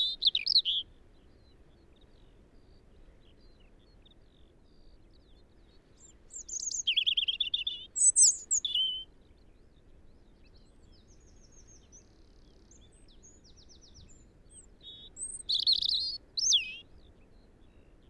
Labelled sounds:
European Robin (Erithacus rubecula)
- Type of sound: song